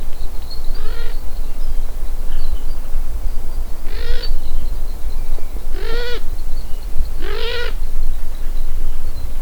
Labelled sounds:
Band-tailed Pigeon (Patagioenas fasciata)
- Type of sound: song
- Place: Cotapata, La Paz, BO, Bolivia
- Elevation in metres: 3100
- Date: 2005-01-12 06:55
- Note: Habitat: Cloudforest. Weather: Clear. Perch height: 10 to 20m. Distance to observer: in flightm. Id-ed by: Sight. Sex of main vocalizer: ?. Number vocalizing: 1